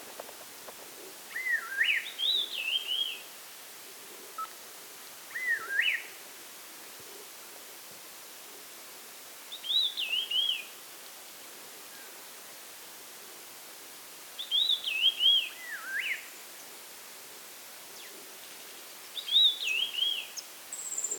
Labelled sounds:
Red-tailed Minla (Minla ignotincta)
- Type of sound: call
- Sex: male
- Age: adult
- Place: Matupi, Mindat, Chin State, Myanmar
- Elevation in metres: 1200
- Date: 2012-11-05 08:00